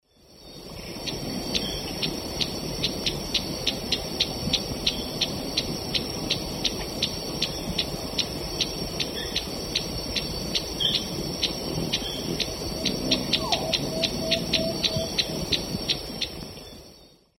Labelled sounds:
Many-spotted Hummingbird (Taphrospilus hypostictus)
- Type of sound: call
- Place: Morona-Santiago: Naytza ridge, w-slope of Cordillera del Condor, Ecuador
- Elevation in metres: 1300